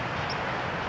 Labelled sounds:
Black Redstart (Phoenicurus ochruros)
- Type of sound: nocturnal flight call
- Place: Cost ar Reun, Ouessant, Finistère, Bretagne, France
- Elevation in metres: 20
- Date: 2019-09-27 01:00